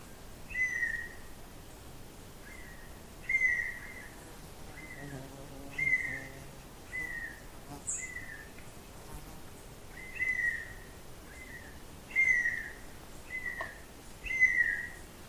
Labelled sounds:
Subtropical Cacique (Cacicus uropygialis)
- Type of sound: call
- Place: Yanayacu Biol. Stat., Cosanga, Provincia de Napo, Ecuador
- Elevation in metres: 2100
- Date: 2009-11-04 09:00